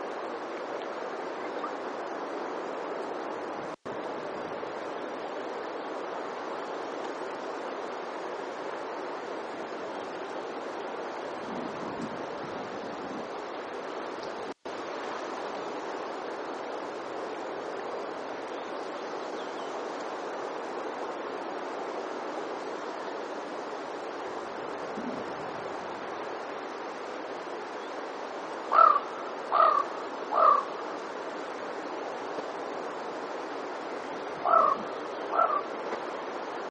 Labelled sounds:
Northern Raven (Corvus corax)
- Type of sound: call